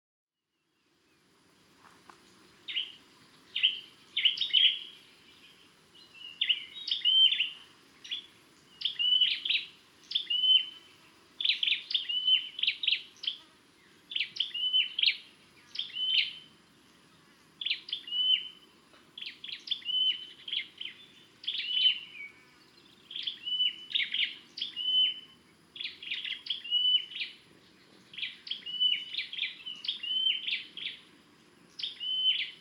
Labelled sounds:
Ashy Tailorbird (Orthotomus ruficeps)
- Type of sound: call, song
- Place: Kuala Selangor, Selangor., Malaysia
- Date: 2014-06-07 17:45